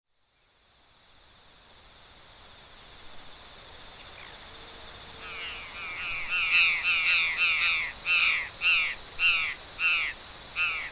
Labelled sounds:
Curl-crested Jay (Cyanocorax cristatellus)
- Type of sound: call
- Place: Valença, Rio de Janeiro, Brazil
- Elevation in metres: 750
- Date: 2021-07-04 08:19